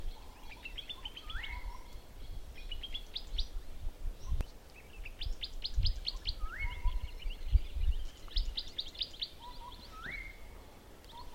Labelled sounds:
Green-backed Camaroptera (Camaroptera brachyura)
- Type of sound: call
- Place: Bathurst, Eastern Cape, South Africa
- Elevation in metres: 260
- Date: 2014-08-05 09:30